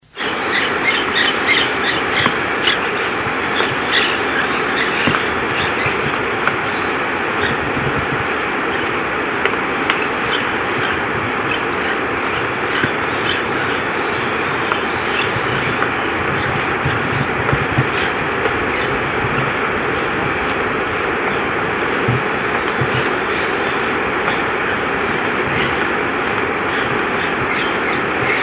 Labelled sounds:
White-breasted Parakeet (Pyrrhura albipectus)
- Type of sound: call
- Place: Zamora-Chinchipe: Río Bombuscaro, Ecuador
- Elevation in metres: 1000
- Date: 1997-05-24 08:45